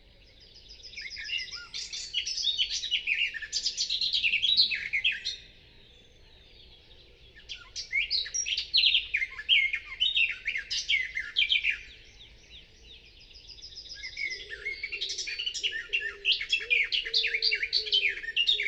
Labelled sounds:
Garden Warbler (Sylvia borin)
- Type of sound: song